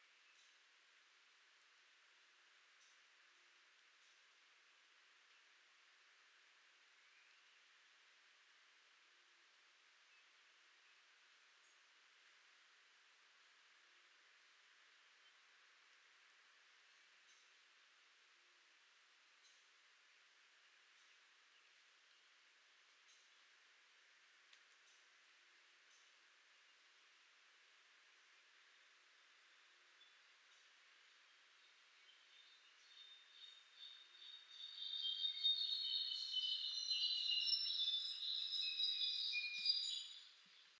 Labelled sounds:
Brown-backed Solitaire (Myadestes occidentalis)
- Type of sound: song